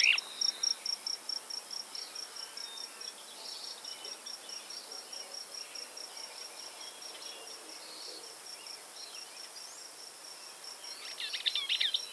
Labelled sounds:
Bell's Vireo (Vireo bellii)
- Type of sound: song